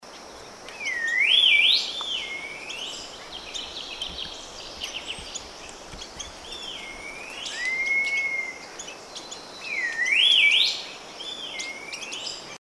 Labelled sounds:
Blue-winged Laughingthrush (Trochalopteron squamatum)
- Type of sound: call, song
- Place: Tingtibi, Zhemgang, Bhutan
- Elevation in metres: 550
- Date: 2012-11-13 13:00
- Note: A large group of birds continuing to sing and call after playback